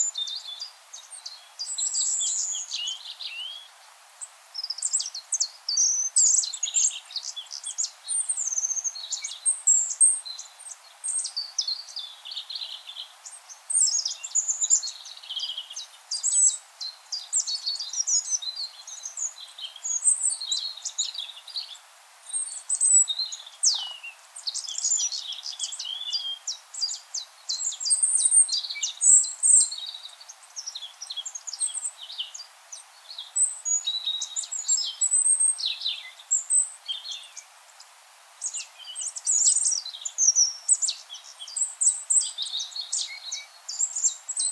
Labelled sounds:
European Robin (Erithacus rubecula)